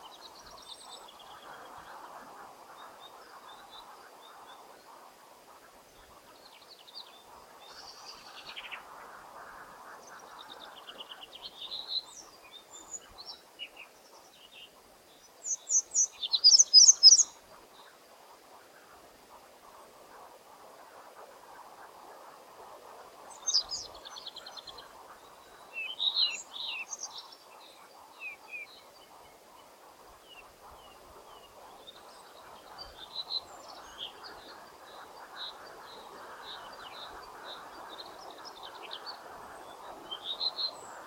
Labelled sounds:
Semicollared Flycatcher (Ficedula semitorquata)
- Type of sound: song